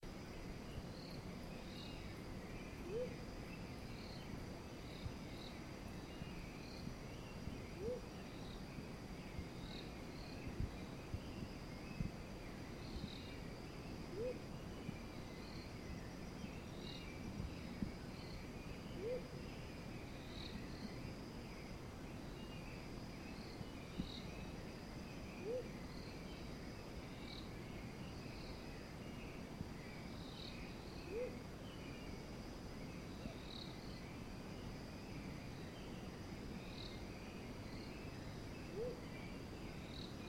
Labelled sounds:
Whooping Motmot (Momotus subrufescens)
- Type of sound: song
- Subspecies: subrufescens
- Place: Ciudad del Saber, Panama
- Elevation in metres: 30
- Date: 2015-03-26 05:30